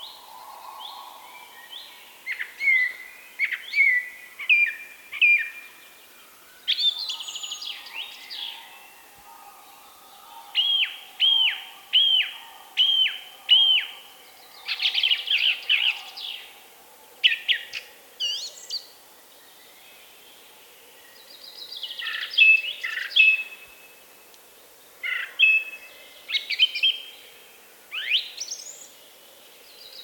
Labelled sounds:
Song Thrush (Turdus philomelos)
- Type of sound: song